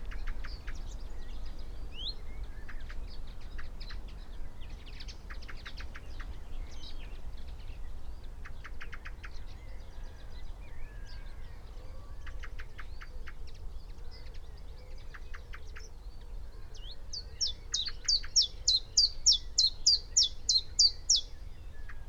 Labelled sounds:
Common Chiffchaff (Phylloscopus collybita)